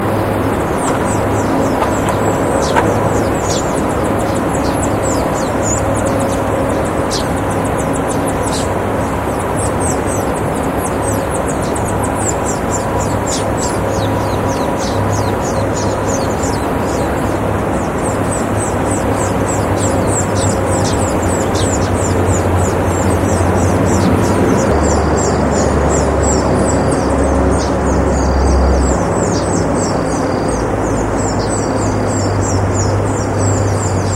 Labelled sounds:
Orange-crowned Fairywren (Clytomyias insignis)
- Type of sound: song
- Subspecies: oorti
- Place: Tembagapura, Freeport, Papua, Indonesia
- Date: 2002-04-15 09:30